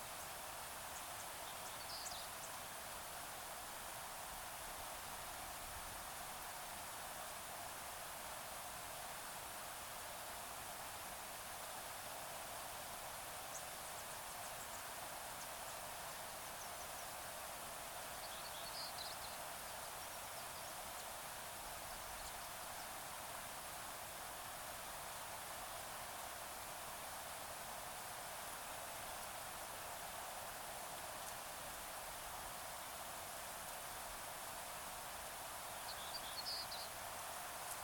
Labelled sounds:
Black-throated Grey Warbler (Setophaga nigrescens)
- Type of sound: song